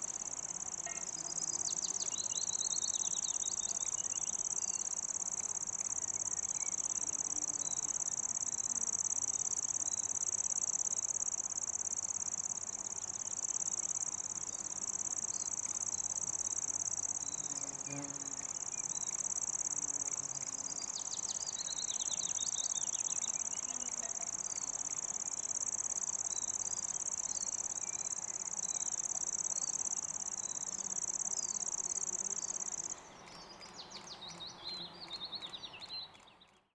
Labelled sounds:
Lanceolated Warbler (Locustella lanceolata)
- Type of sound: song